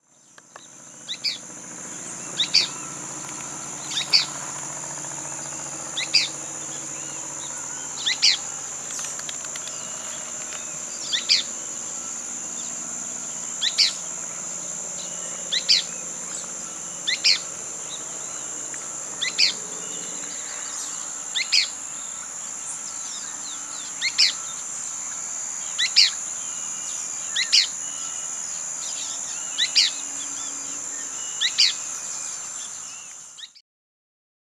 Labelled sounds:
Pale-breasted Spinetail (Synallaxis albescens)
- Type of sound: flight call, song
- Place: Corredores, Villa Neily--Calle La Papayera, Costa Rica
- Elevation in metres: 20
- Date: 2017-09-14 07:00